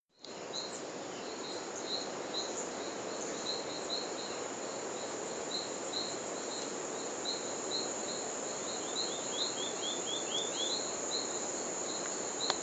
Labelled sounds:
Scrub Greenlet (Hylophilus flavipes)
- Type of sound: song
- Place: Santa María, Boyacá, Colombia
- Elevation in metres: 800
- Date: 2016-05-18 06:45